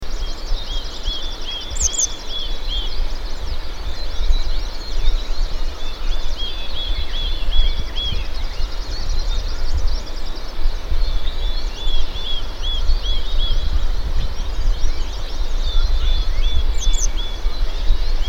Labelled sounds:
Grey Wagtail (Motacilla cinerea)
- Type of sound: song? (male)
- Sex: male
- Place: Foping Nature Reserve, Qinling Mountains, Shaanxi, China
- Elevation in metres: 1500
- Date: 2012-05-20 05:45
- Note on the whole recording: singing from top of a small conifer in clearing (initial ID ssp. melanope. has been synonimised with nominate by Alstrom. WP 14/6/2014)